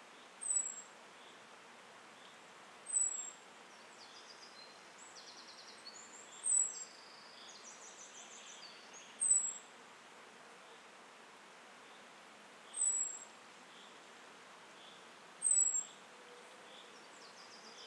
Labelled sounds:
European Robin (Erithacus rubecula)
- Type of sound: alarm call